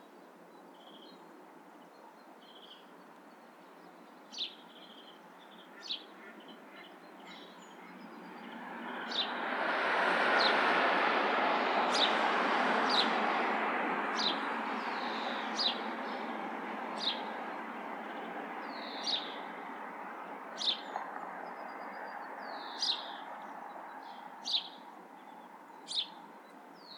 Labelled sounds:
House Sparrow (Passer domesticus)
- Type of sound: call